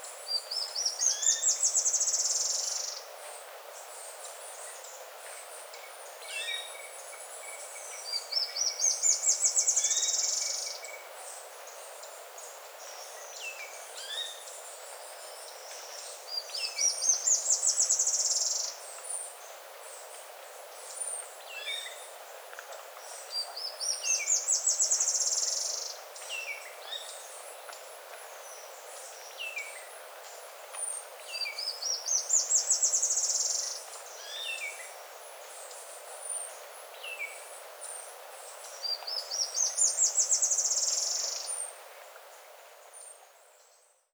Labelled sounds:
Rufous-rumped Antwren (Euchrepomis callinota)
- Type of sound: song
- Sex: male
- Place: Carchi: lower Chical road, Ecuador
- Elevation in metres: 1300
- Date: 2023-01-14 10:00